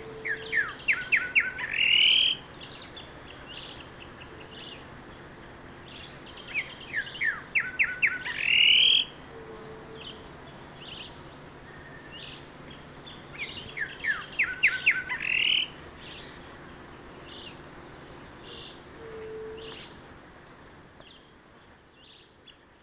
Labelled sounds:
Blue-grey Saltator (Saltator coerulescens)
- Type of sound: song